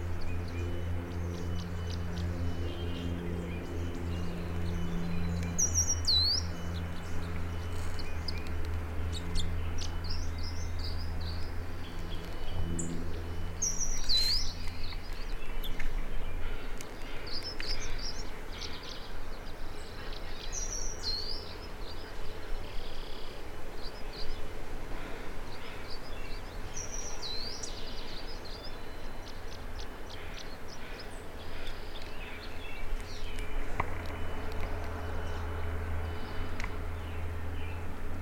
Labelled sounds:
Red Crossbill (Loxia curvirostra)
- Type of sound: song